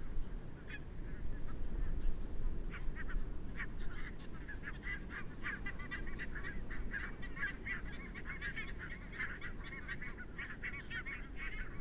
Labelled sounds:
Barnacle Goose (Branta leucopsis)